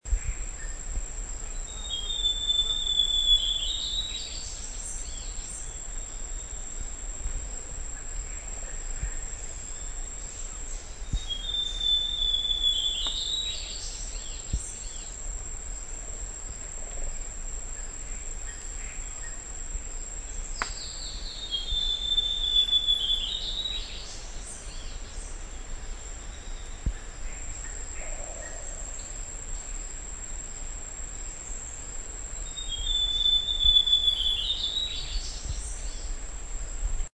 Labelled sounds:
Amazonian Grosbeak (Cyanoloxia rothschildii)
- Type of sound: song
- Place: Tucuruí dam, right margin of the lake, state of Pará, Brazil
- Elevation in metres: 70
- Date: 2006-05-18 07:00